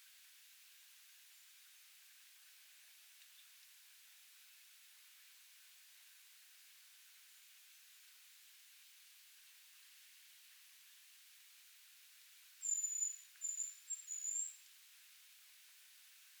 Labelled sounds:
Hazel Grouse (Tetrastes bonasia)
- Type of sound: song